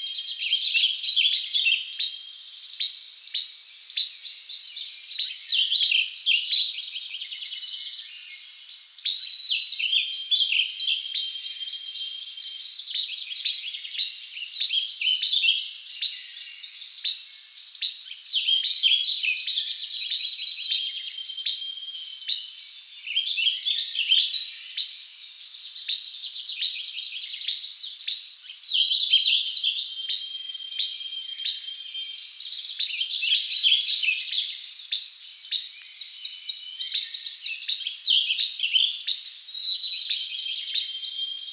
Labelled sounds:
Least Flycatcher (Empidonax minimus)
- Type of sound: song